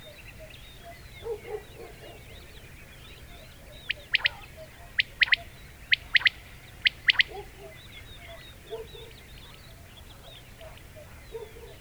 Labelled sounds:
Common Quail (Coturnix coturnix)
- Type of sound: song